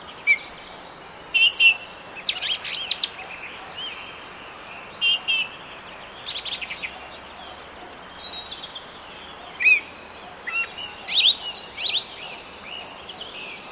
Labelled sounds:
Song Thrush (Turdus philomelos)
- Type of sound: song